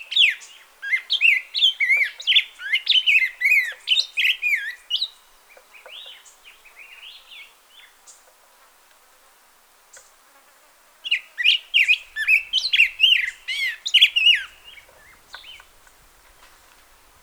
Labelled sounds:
Black-headed Grosbeak (Pheucticus melanocephalus)
- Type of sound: song